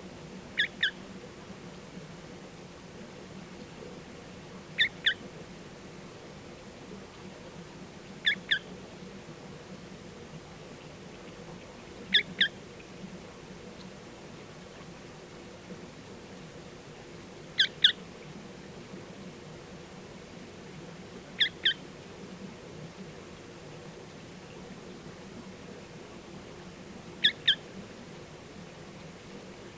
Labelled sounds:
Zimmer's Tapaculo (Scytalopus zimmeri)
- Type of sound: call